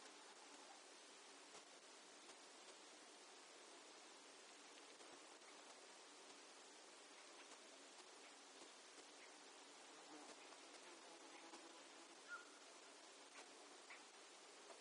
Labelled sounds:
Canada Jay (Perisoreus canadensis)
- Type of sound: call